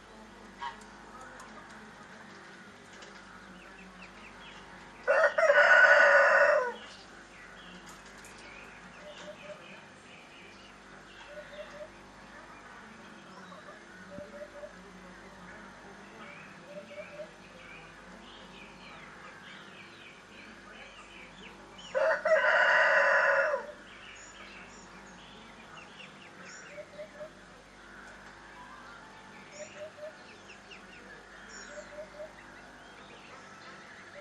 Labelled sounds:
Eurasian Hoopoe (Upupa epops)
- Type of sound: song